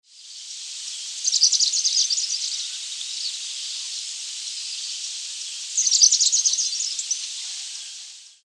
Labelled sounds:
Black-throated Flowerpiercer (Diglossa brunneiventris)
- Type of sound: song
- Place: Putre, I Region, Chile
- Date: 1999-11-04
- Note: 99% From Birds Sounds of Southern South America by Lopez-Lanus (2008)